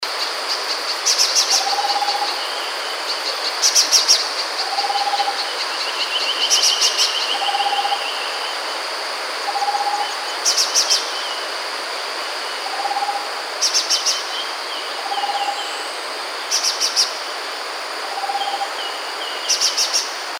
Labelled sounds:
Bornean Spiderhunter (Arachnothera everetti)
- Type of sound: call
- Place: Bakalalan-Bario Rd, Sarawak, Indonesia
- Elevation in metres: 1150
- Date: 2014-04-15 09:07